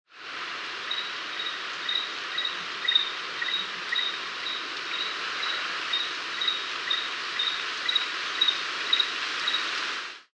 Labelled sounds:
Stierling's Wren-Warbler (Calamonastes stierlingi)
- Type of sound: song
- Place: Escarpment road, Northern Province, Zambia
- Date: 2016-09-15 09:30